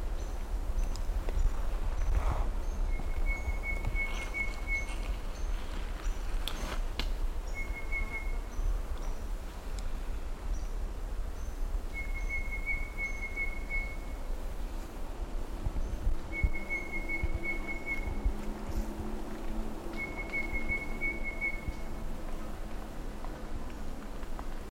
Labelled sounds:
Black-capped Robin (Heteromyias armiti)
- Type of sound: song